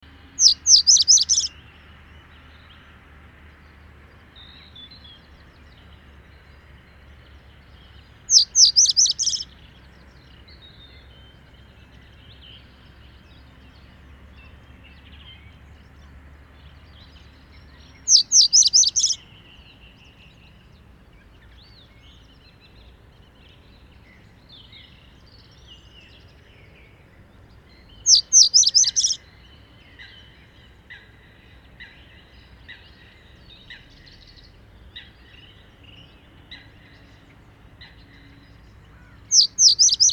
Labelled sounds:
Common Reed Bunting (Emberiza schoeniclus)
- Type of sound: song
- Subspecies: schoeniclus
- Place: Jaulnes, Seine-et-Marne, Île-de-France, France
- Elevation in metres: 50
- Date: 2016-03-24 09:00